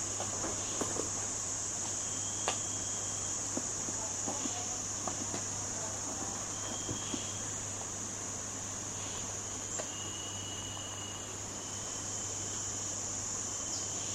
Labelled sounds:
Southern Cassowary (Casuarius casuarius)
- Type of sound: alarm call